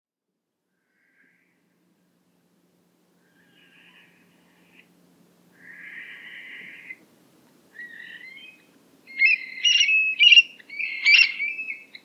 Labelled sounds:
Eurasian Stone-curlew (Burhinus oedicnemus)
- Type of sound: call, song
- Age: adult
- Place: Lusignac, Les Roussies ouest, France
- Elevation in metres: 80
- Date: 2024-03-22 23:00